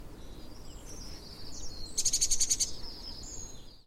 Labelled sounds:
Song Thrush (Turdus philomelos)
- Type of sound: alarm call
- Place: Inishbofin, County Galway, Ireland
- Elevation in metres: 20
- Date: 2014-04-20 08:30
- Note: At the end of a broadcast lasting in excess of an hour, this Song Thrush was spooked by a Herring Gull that swung by the perched songster. The thrush was on a chimney pot and the gull appeared suddenly from the thrush's blind side. Song ended abruptly and the singer flew off in panic - making the alarm call as it went. The fusillade of notes is analogous to a similar string delivered by Blackbird. Song Thrush, however, does not have the same 'clarity' of output that Blackbird achieves. In my view, Song Thrush is more rushed and breathless. To hear a Song Thrush alarming and employing this fusillade is not that frequent - at least not in my experience in Ireland. Rather than the stream of notes, a single 'tix' is used; the latter is a unique note (XC202019) albeit easily missed